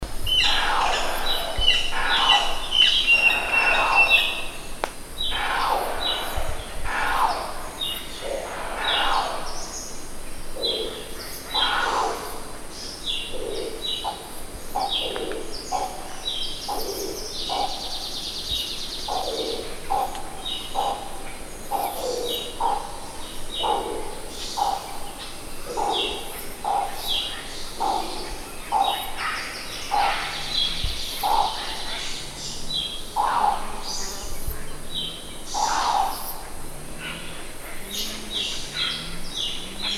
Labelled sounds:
Buff-headed Coucal (Centropus milo)
- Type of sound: song
- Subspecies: albidiventris
- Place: near Hambere, Kolombangara, New Georgia Group, Western Province, Solomon Islands
- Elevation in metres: 150
- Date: 2015-09-05 06:59